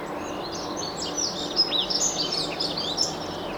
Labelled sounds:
Dunnock (Prunella modularis)
- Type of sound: song
- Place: Gedser, Danmarksgade, Denmark
- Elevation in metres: 8
- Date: 2017-05-19 06:39
- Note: Cut out from a long sequence of passive recording (recorder left to record while undertaking various other things in garden)